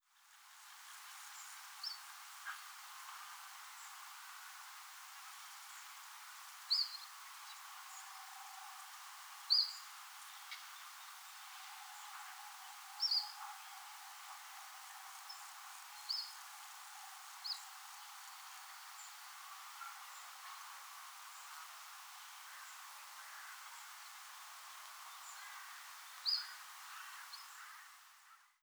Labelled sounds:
Common Chiffchaff (Phylloscopus collybita)
- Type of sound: call, sweeoo
- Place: Feuguerolles-Bully (Bully bourg), Calvados, Normandie, France
- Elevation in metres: 50
- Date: 2023-08-10 21:04